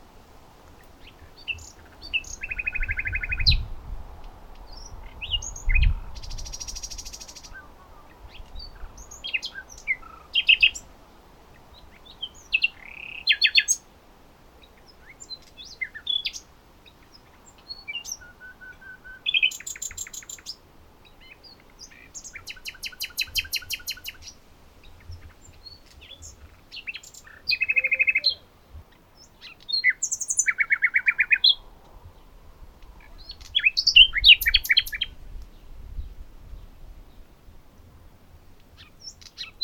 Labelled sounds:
Common Nightingale (Luscinia megarhynchos)
- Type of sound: song